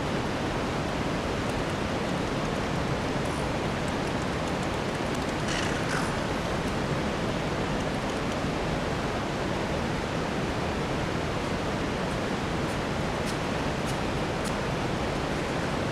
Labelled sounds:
Oilbird (Steatornis caripensis)